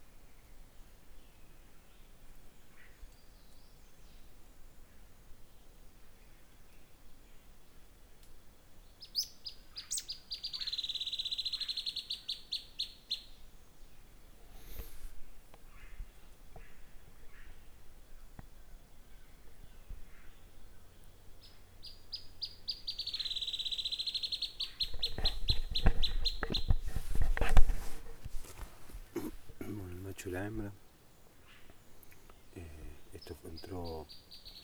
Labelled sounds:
Lesser Woodcreeper (Xiphorhynchus fuscus)